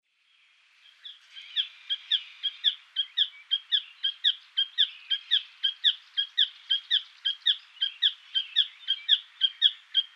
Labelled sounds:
Magellanic Tapaculo (Scytalopus magellanicus)
- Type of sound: song
- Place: Valle Las Trancas, Chillan, IX Region, Chile
- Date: 2005-11-18